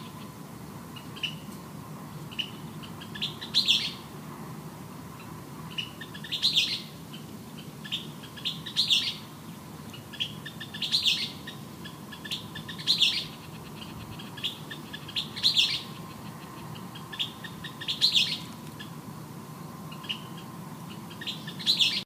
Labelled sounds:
Western Kingbird (Tyrannus verticalis)
- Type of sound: song